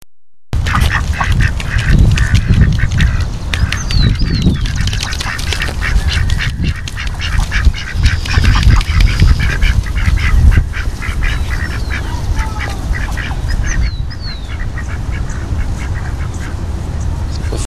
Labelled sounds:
Mallard (Anas platyrhynchos)
- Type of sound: call
- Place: Parque Timiza, Bogota, Colombia
- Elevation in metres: 2550
- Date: 2008-09-22 11:00
- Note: Noteworthy feral population in South America